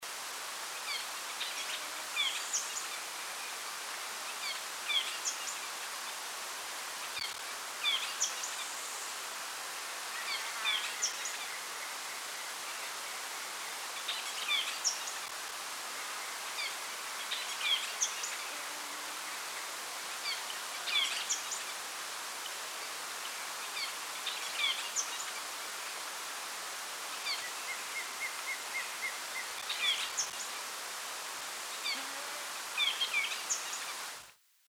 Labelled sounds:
Chestnut-breasted Chlorophonia (Chlorophonia pyrrhophrys)
- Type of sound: song
- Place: Finca La Selva (Quebrada San Jose), sobre Toche, Cajamarca, Tolima, Colombia
- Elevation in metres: 2600
- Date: 1998-07-16 13:11